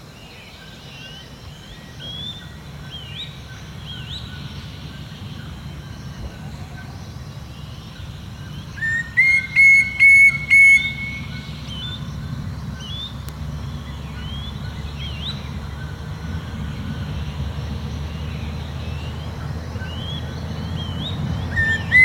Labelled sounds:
Ringed Woodpecker (Celeus torquatus)
- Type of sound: song